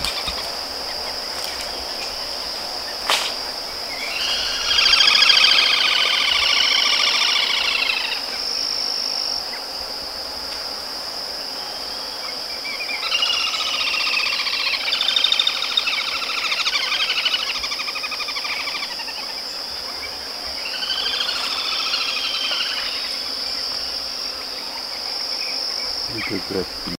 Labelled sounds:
Little Grebe (Tachybaptus ruficollis)
- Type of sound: call